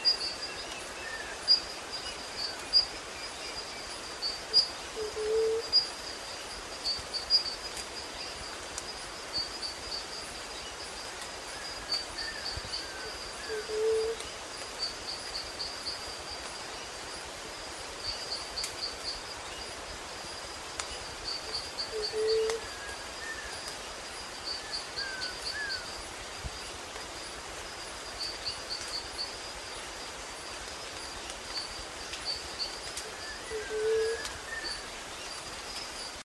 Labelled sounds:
White-tipped Dove (Leptotila verreauxi)
- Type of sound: song